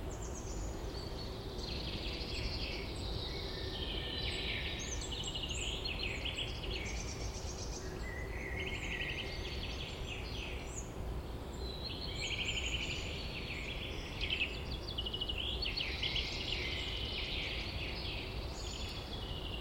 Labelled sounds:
European Pied Flycatcher (Ficedula hypoleuca)
- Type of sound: song